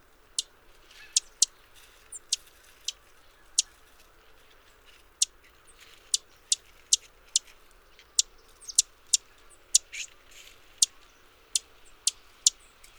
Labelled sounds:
LeConte's Sparrow (Ammospiza leconteii)